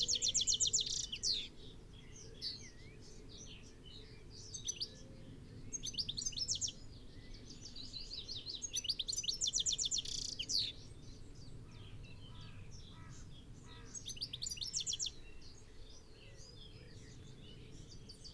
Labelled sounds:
European Goldfinch (Carduelis carduelis)
- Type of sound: song